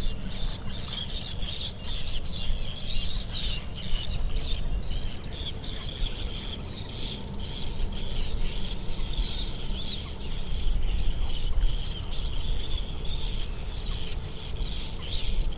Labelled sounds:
Whiskered Tern (Chlidonias hybrida)
- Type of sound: flight call